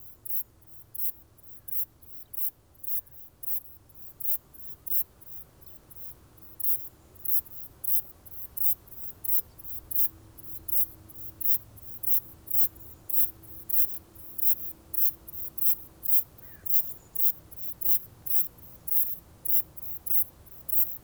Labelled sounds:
Ephippiger diurnus
- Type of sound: calling song